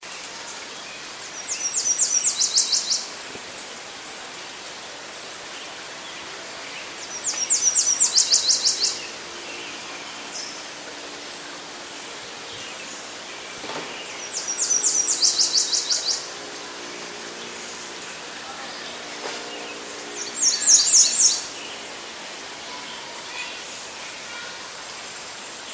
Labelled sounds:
American Redstart (Setophaga ruticilla)
- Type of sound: song
- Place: Road to Heldon Pond Trail, Martin Hugh Macguire Hemlocks BCA, Clarence Fahnestock Memorial SP, New York, United States
- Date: 2013-06-21 7:40